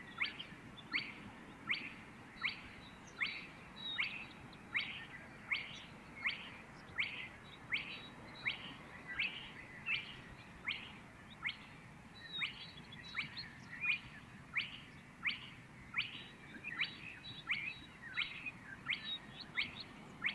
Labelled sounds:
Spotted Crake (Porzana porzana)
- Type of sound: song